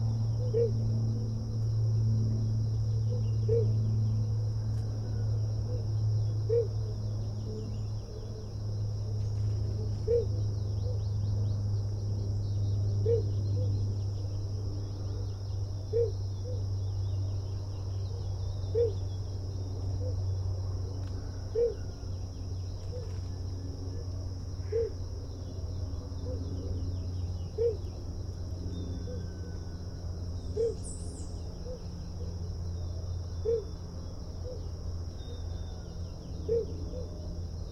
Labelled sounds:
Russet-crowned Motmot (Momotus mexicanus)
- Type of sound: song